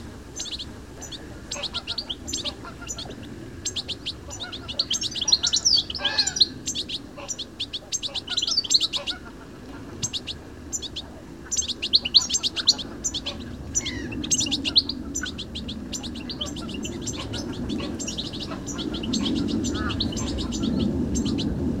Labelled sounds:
European Goldfinch (Carduelis carduelis)
- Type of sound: call
- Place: Natuurgebied Willeskop. (near Oudewater), Oudewater, Utrecht, Netherlands
- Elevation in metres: 0
- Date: 2021-06-26 17:30